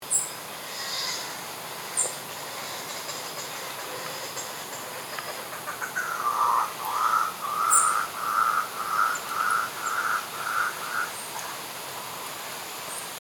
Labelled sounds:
Chestnut-bellied Cuckoo (Coccyzus pluvialis)
- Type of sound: call
- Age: adult
- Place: Fairy Hill, Portland Parish, Jamaica
- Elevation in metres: 220
- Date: 2023-02-10 14:30
- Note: About 20m away in mixed cow pasture and scattered forest patches